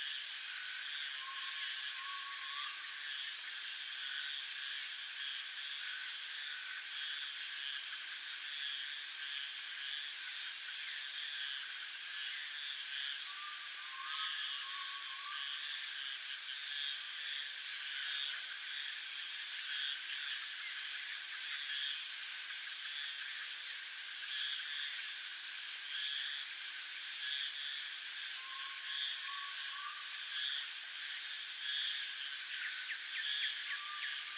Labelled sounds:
Tropical Kingbird (Tyrannus melancholicus)
- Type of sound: song